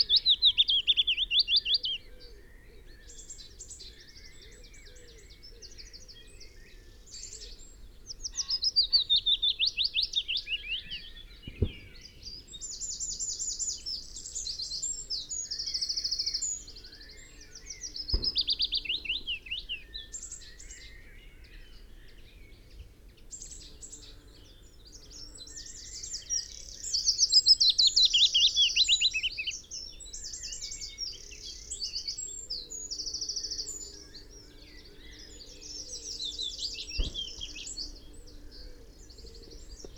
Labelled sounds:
Willow Warbler (Phylloscopus trochilus)
- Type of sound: song